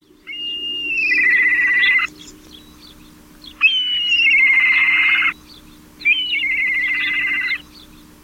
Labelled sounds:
Yellow-billed Kite (Milvus aegyptius)
- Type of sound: call
- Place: Qesm Al Wahat Al Khargah, New Valley Governorate, Egypt
- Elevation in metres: 180
- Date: 2010-05-12 07:00